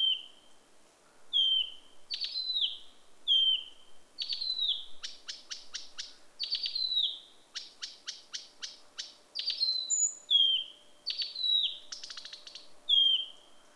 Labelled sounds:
Blyth's Reed Warbler (Acrocephalus dumetorum)